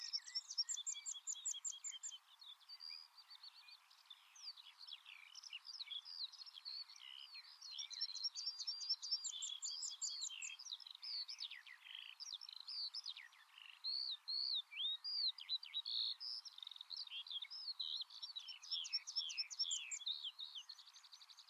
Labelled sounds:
Meadow Pipit (Anthus pratensis)
- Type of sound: song
- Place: Oder-Spree (near Spreenhagen), Brandenburg, Germany
- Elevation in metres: 30
- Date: 2020-04-23 08:15